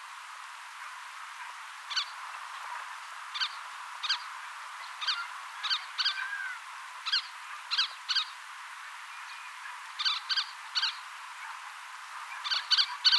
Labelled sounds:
Little Tern (Sternula albifrons)
- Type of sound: call